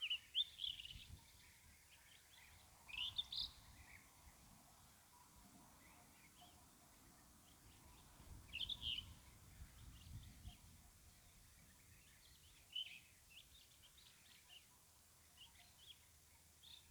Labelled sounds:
Rufous-tailed Scrub Robin (Cercotrichas galactotes)
- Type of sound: song